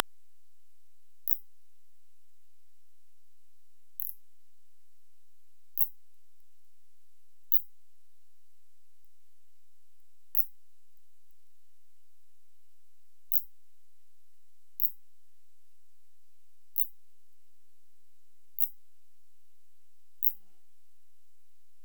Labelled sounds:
Mediterranean Katydid (Phaneroptera nana)
- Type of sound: ? calling song
- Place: Baden-Württemberg, Heidelberg, 28 vii 2018, coll. Martina Heller, location:, Germany
- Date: 2019-08-07 19:41